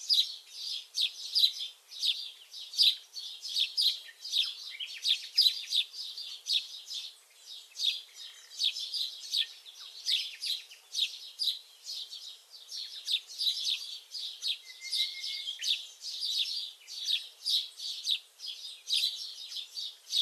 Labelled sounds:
House Sparrow (Passer domesticus)